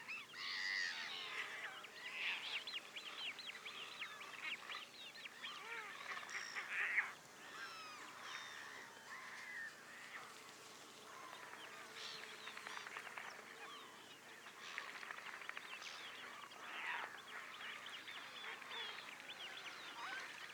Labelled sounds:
Caspian Tern (Hydroprogne caspia)
- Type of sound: call